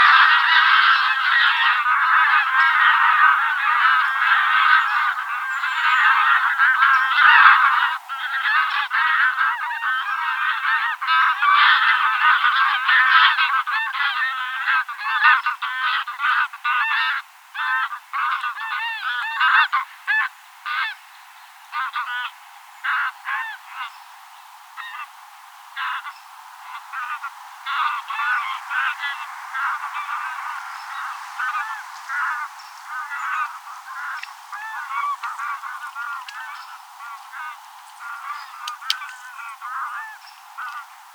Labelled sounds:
Greylag Goose (Anser anser)
- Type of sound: flight call
- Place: Forêt de Fontainebleau (near Fontainebleau), Seine-et-Marne, Île-de-France, France
- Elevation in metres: 150
- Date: 2009-12-01 15:30